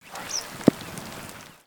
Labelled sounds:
Western Yellow Wagtail (Motacilla flava)
- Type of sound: call
- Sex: male
- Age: adult
- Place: Salekhard, Priuralsky District, Yamalo-Nenetskiy, Russian Federation
- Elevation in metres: 10
- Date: 2018-06-08 06:00